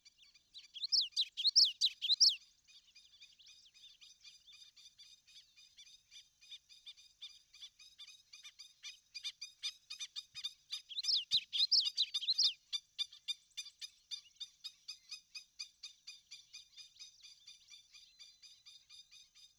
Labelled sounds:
Common Yellowthroat (Geothlypis trichas)
- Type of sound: song
- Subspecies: melanops
- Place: Mexico City, Federal District, laguna de San Gregorio Atpulco, Mexico
- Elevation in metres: 2200
- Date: 2019-06-16 09:00